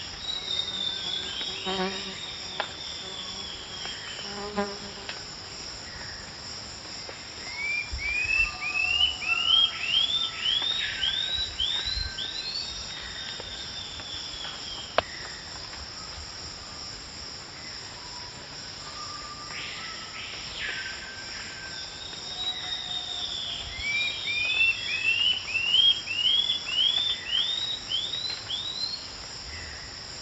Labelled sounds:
Common Scale-backed Antbird (Willisornis poecilinotus)
- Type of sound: song